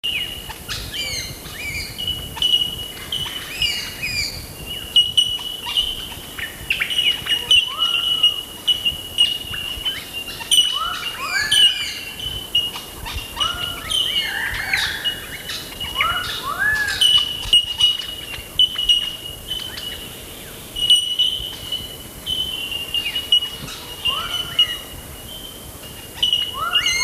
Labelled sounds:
Bell Miner (Manorina melanophrys)
- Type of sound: call, song
- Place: Lawnton Rd, Brisbane Forest Park, Australia
- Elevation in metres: 600
- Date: 1996-09-10 10:30